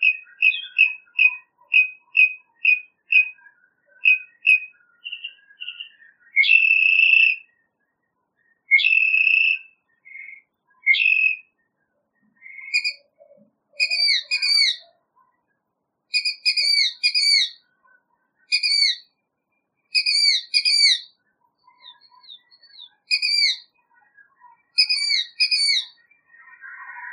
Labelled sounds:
Northern Mockingbird (Mimus polyglottos)
- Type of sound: call